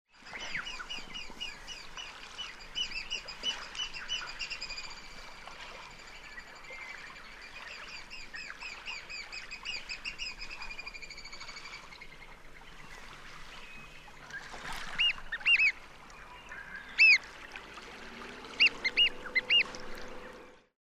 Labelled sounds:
Pied Oystercatcher (Haematopus longirostris)
- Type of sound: call
- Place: The Neck Rookery, Bruny, Tasmania, Australia
- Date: 2023-11-01 12:00